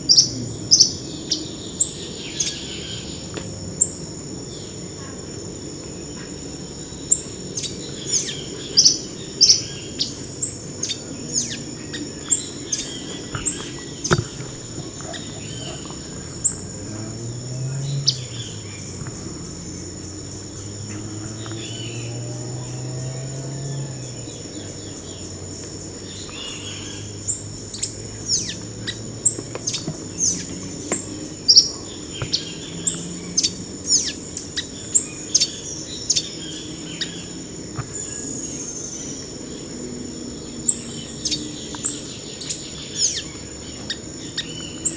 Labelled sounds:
Scaly-breasted Hummingbird (Phaeochroa cuvierii)
- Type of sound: song